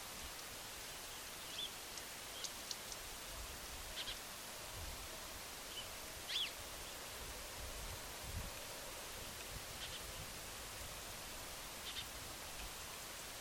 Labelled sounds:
Spanish Sparrow (Passer hispaniolensis)
- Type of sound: call